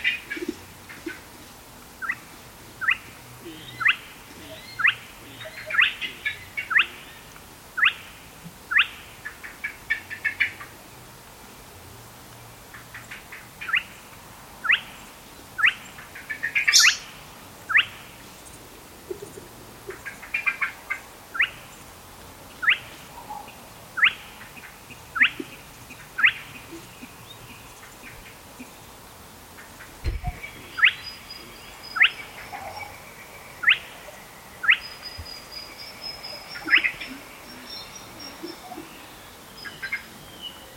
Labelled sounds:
Spotted Crake (Porzana porzana)
- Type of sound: song